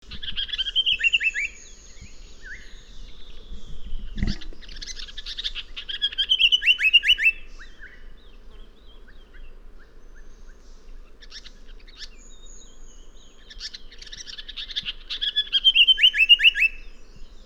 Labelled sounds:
Malagasy Paradise Flycatcher (Terpsiphone mutata)
- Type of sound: song
- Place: Moramanga, Toamasina, Madagascar
- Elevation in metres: 950
- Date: 2010-11-18 10:30